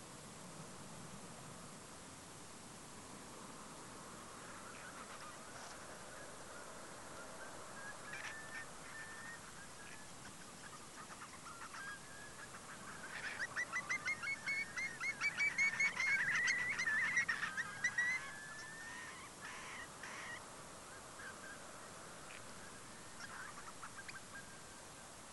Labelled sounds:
Eurasian Whimbrel (Numenius phaeopus)
- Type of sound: chatter